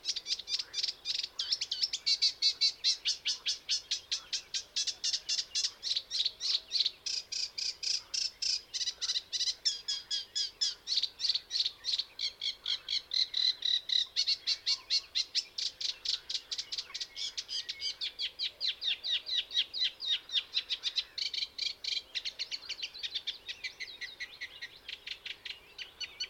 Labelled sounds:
Eurasian Reed Warbler (Acrocephalus scirpaceus)
- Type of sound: song